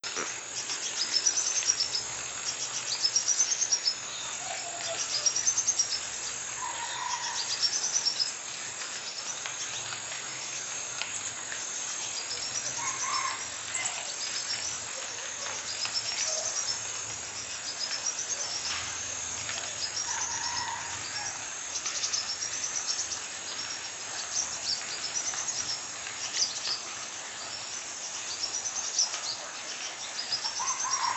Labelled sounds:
Crimson Sunbird (Aethopyga siparaja)